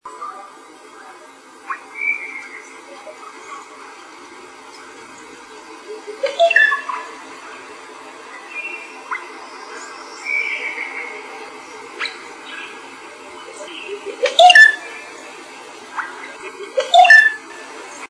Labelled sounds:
Russet-backed Oropendola (Psarocolius angustifrons)
- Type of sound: song
- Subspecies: oleagineus
- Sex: male
- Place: Rancho Grande, Parque Nacional Henri Pittier, Aragua, Venezuela
- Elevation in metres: 1100
- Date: 2004-02-27 17:00
- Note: Songs of two males in a small colony of 7 nests